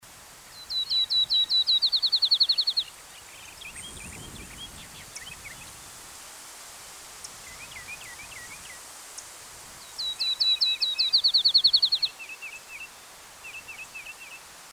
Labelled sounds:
Field Sparrow (Spizella pusilla)
- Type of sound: song
- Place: Seven Islands Wildlife Refuge, Tennesee, United States
- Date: 2011-04-19 11:20
- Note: In grasslands just before Seven Islands WR parking lot